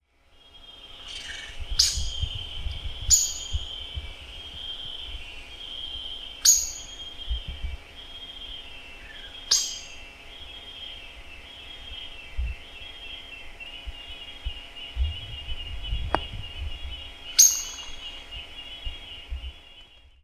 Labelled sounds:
Plain-brown Woodcreeper (Dendrocincla fuliginosa)
- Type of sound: call
- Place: Reserva Biologica do Gurupi, Brazil
- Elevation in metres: 190
- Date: 2017-12-09 08:30